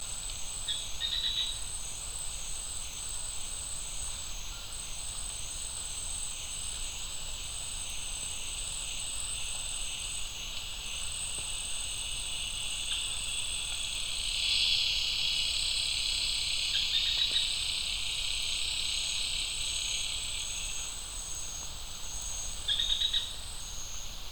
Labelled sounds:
White-eyed Tody-Tyrant (Hemitriccus zosterops)
- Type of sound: song
- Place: Tabajos tracks, Sao Gabriel da Cachoeira, Amazonas, Brazil
- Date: 2006-07-22 10:30
- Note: ID certainty 100%. (Archiv. tape 393 side A track 30 seq. A)